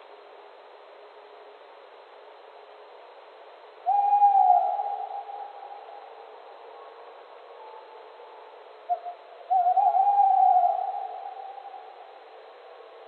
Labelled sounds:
Tawny Owl (Strix aluco)
- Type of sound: song